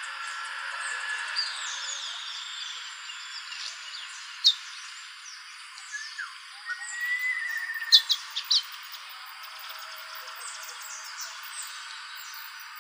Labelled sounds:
Little Tinamou (Crypturellus soui)
- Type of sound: song